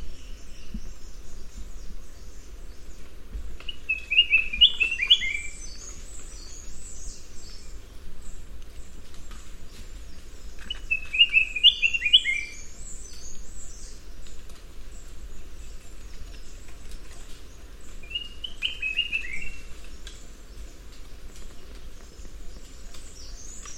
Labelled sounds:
Flame-throated Bulbul (Rubigula gularis)
- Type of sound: call